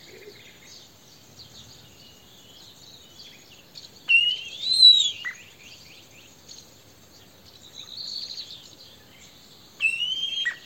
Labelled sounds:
Spotless Starling (Sturnus unicolor)
- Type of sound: song
- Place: Cuenca Alta del Manzanares (near Soto del Real), Madrid, Comunidad de Madrid, Spain
- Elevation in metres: 950
- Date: 2020-05-09 7:45
- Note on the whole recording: imitación Curruca. Grabado en urbanización de baja densidad de población con abundante arbolado. Grabación amplificada